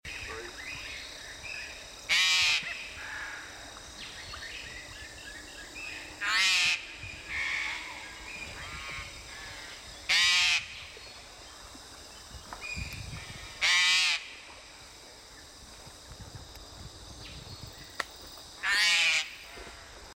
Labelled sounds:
Eclectus Parrot (Eclectus roratus)
- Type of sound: flight call
- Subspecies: polychloros
- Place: Vanapa River area, Central Province, Papua New Guinea
- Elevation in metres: 30
- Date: 1996-08-02 06:30
- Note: Reference: NG1: 0:50-1:26